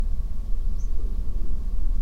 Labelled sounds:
Spotted Flycatcher (Muscicapa striata)
- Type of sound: nocturnal flight call
- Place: Rosslare Harbour, Wexford, County Wexford, Ireland
- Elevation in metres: 20
- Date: 2022-09-10 22:00